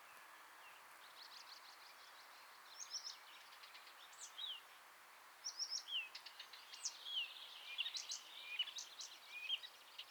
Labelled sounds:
Blyth's Reed Warbler (Acrocephalus dumetorum)
- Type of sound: song